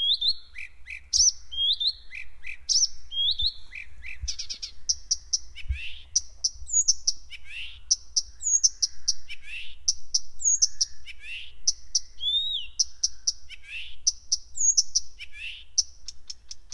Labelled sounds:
Blyth's Reed Warbler (Acrocephalus dumetorum)